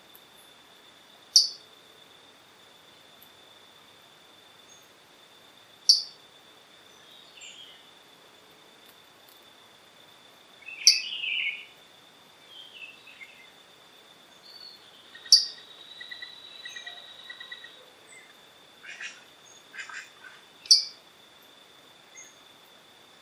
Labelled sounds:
Flavescent Warbler (Myiothlypis flaveola)
- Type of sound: call, song
- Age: adult
- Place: Silvânia, Goiás, Floresta Nacional de Silvânia., Brazil
- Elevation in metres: 950
- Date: 2022-03-11 6:33